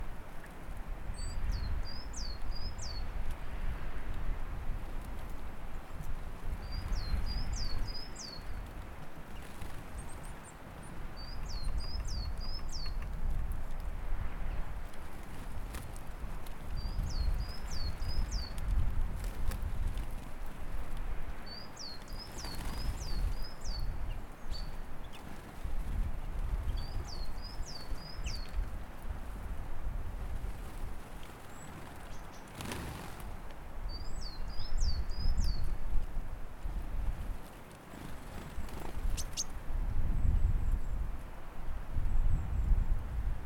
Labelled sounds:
Coal Tit (Periparus ater)
- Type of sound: song
- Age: adult
- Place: Isle of Rum, Scotland, United Kingdom
- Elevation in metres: 10
- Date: 2021-01-31 11:01